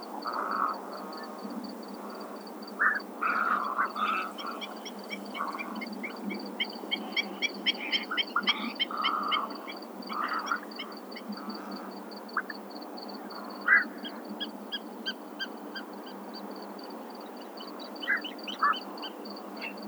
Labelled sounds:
Lichtenstein's Sandgrouse (Pterocles lichtensteinii)